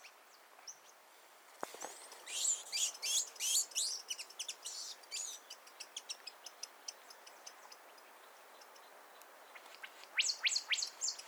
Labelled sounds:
Plain-tailed Warbling Finch (Microspingus alticola)
- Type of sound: call